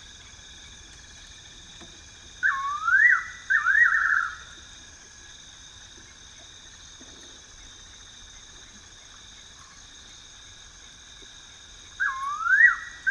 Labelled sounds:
Fiery-necked Nightjar (Caprimulgus pectoralis)
- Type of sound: song